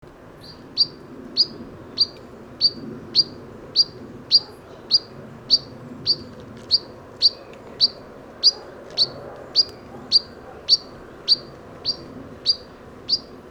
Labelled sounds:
European Pied Flycatcher (Ficedula hypoleuca)
- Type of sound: call, migration
- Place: Nozières, Cher, Centre, France
- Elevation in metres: 150
- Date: 2013-08-26 17:30